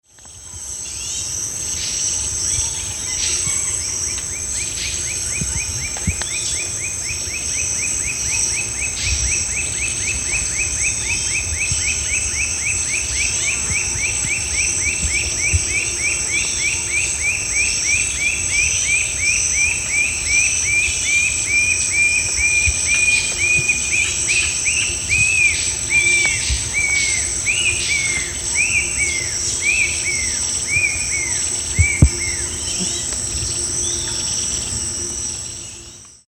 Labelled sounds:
Black-breasted Puffbird (Notharchus pectoralis)
- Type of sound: song
- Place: Esmeraldas: Humedal de Yalare, Ecuador
- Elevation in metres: 20
- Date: 2002-02-16 8:55